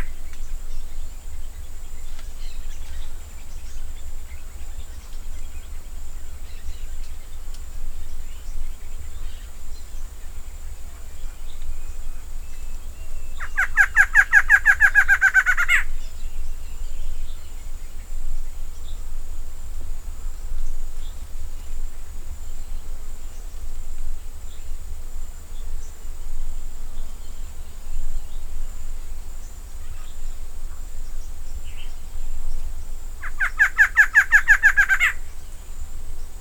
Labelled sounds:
Barred Antshrike (Thamnophilus doliatus)
- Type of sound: song